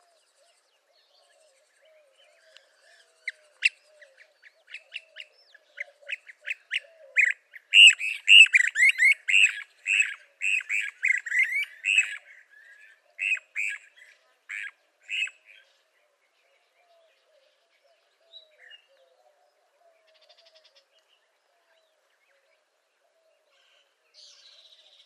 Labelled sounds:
Brown-crested Flycatcher (Myiarchus tyrannulus)
- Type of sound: call